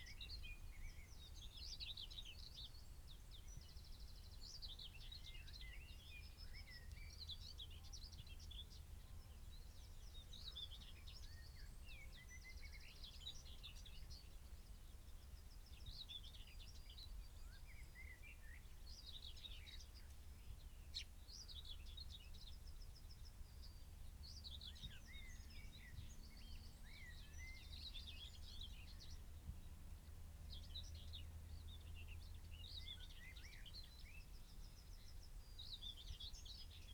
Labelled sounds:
Common Whitethroat (Curruca communis)
- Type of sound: song